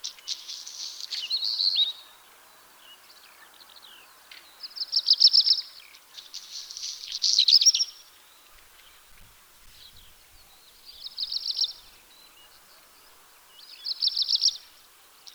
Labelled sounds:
Black Redstart (Phoenicurus ochruros)
- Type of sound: song